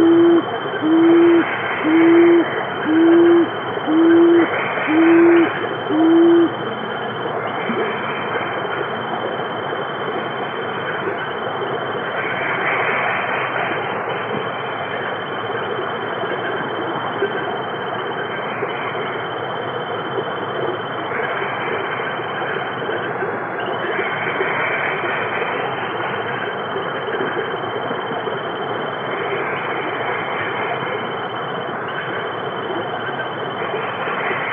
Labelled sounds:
Papuan Frogmouth (Podargus papuensis)
- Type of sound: song